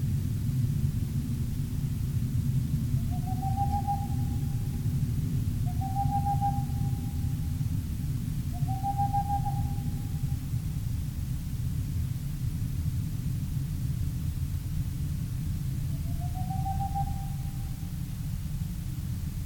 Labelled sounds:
Boreal Owl (Aegolius funereus)
- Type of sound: song